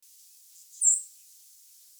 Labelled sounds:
White-throated Sparrow (Zonotrichia albicollis)
- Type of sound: flight call
- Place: Lafayette, Boulder County, Colorado, United States
- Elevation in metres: 1600
- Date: 2014-10-04 10:48
- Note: The species exhibits a balanced polymorphism, with this individual being of the black-and-white or "bright" (dominant) morph